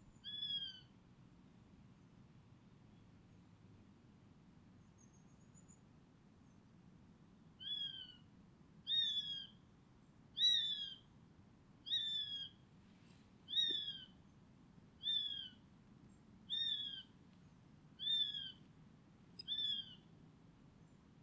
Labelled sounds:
Eurasian Sparrowhawk (Accipiter nisus)
- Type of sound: call